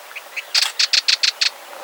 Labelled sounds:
Sardinian Warbler (Curruca melanocephala)
- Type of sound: call
- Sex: female
- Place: Vic-la-Gardiole, Hérault, Occitanie, France
- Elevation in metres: 0
- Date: 2017-04-22 08:00